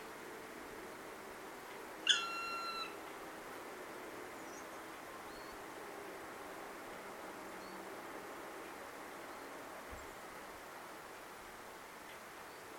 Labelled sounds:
Black Woodpecker (Dryocopus martius)
- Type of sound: song
- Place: Mušovića Rijeka, Opština Kolašin, Montenegro
- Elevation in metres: 1400
- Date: 2021-07-20 09:00